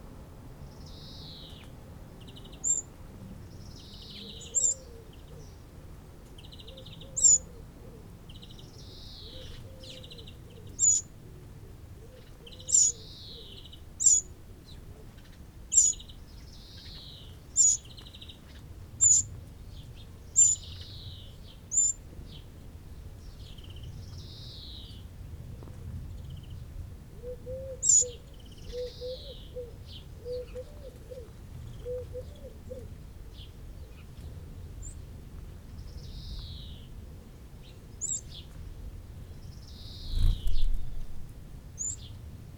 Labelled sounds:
Eurasian Wren (Troglodytes troglodytes)
- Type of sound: call
- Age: juvenile
- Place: Ryedale District (near Helperthorpe), North Yorkshire, England, United Kingdom
- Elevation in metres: 80
- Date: 2014-07-19 06:08
- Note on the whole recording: Wren fledgling calls soundscape ... not filtered ... LS 11 integral mics ... recorded close to nest